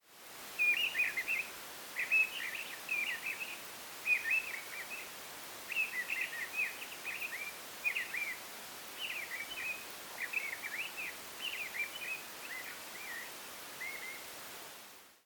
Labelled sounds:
Mistle Thrush (Turdus viscivorus)
- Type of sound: song
- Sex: male
- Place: Verrayes (near Lauzon), Valle d'Aosta, Valle d'Aosta, Italy
- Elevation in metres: 1500
- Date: 2021-01-31 07:09